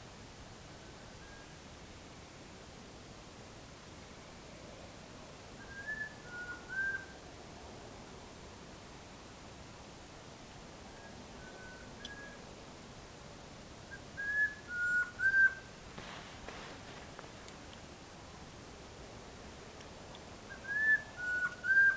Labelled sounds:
Chestnut-crowned Antpitta (Grallaria ruficapilla)
- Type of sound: song